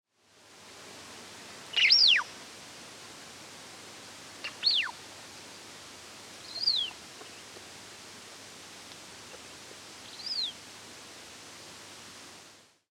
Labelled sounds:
Plumed Whistling Duck (Dendrocygna eytoni)
- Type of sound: call
- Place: Mount Wood Homestead area, Sturt NP, New South Wales, Australia
- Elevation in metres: 130
- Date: 2020-08-27 23:30